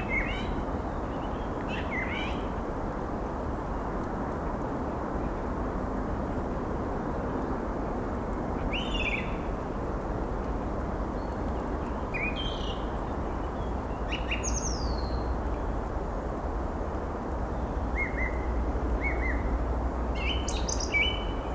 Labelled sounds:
Song Thrush (Turdus philomelos)
- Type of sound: song